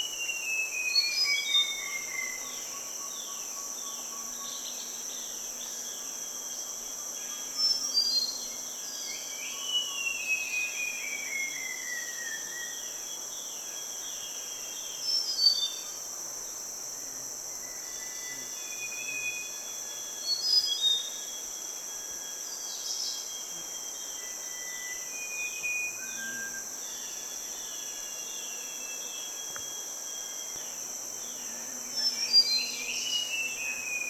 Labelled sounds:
Bornean Blue Flycatcher (Cyornis superbus)
- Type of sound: song